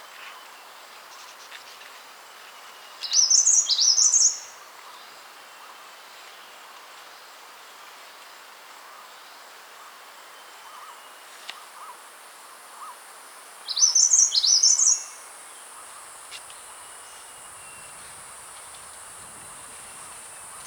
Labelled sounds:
Davison's Leaf Warbler (Phylloscopus intensior)